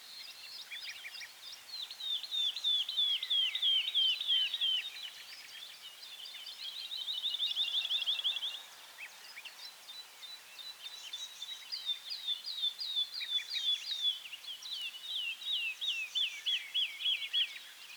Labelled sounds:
Woodlark (Lullula arborea)
- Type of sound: song